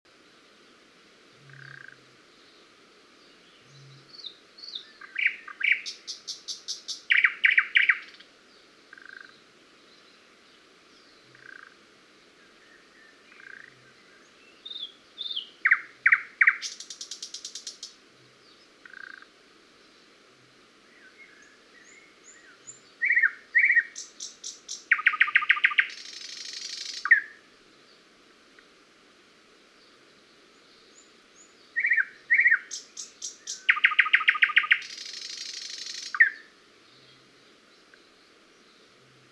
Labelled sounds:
Thrush Nightingale (Luscinia luscinia)
- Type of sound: song
- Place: Kilja, Såtenäs, Västra Götaland, Sweden
- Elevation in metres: 50
- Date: 2014-06-11 02:11